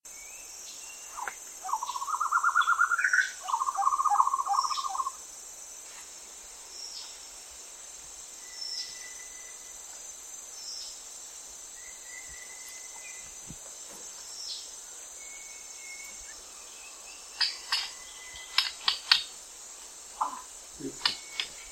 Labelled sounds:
White-crowned Shama (Copsychus stricklandii)
- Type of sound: call, song
- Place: Borneo Rainforest Lodge, Danum Valley, Sabah, Borneo, Malaysia
- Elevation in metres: 170
- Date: 2015-01-15 08:30